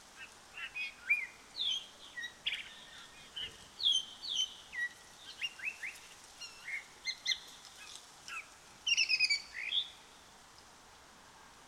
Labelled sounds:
Chinese Blackbird (Turdus mandarinus)
- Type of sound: song